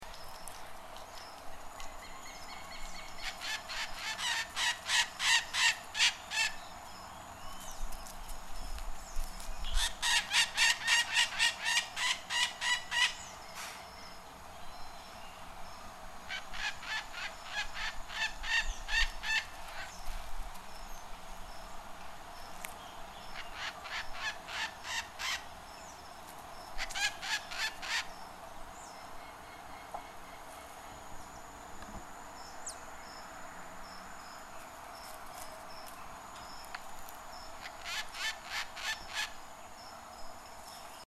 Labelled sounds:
White-eyed Parakeet (Psittacara leucophthalmus)
- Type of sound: song
- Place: Brotas, São Paulo, Brazil
- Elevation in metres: 650
- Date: 2020-07-13 17:00